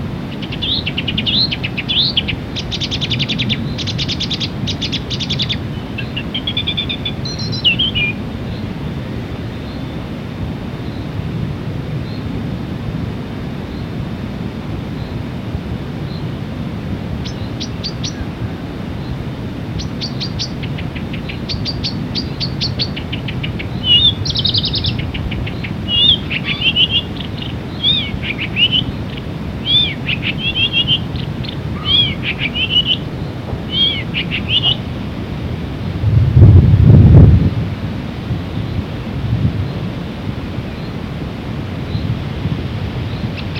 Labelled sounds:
Blyth's Reed Warbler (Acrocephalus dumetorum)
- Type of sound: song